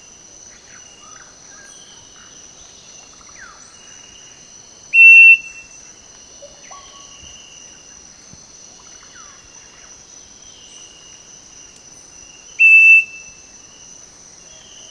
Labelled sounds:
Southern Nightingale-Wren (Microcerculus marginatus)
- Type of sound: song